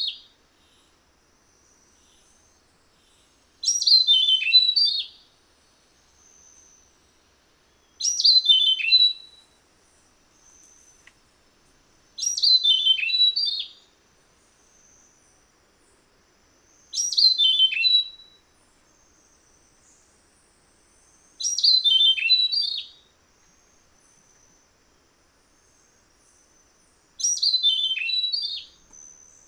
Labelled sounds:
Black-headed Nightingale-Thrush (Catharus mexicanus)
- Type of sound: song